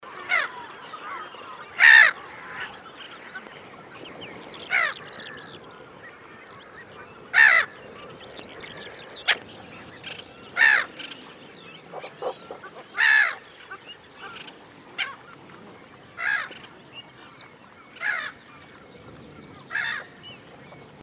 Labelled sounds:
Black-headed Gull (Chroicocephalus ridibundus)
- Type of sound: flight call
- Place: Boon Tsagaan Lake, Baatsagaan, Bayankhongor, Mongolia
- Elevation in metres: 1300
- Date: 2019-05-31 06:00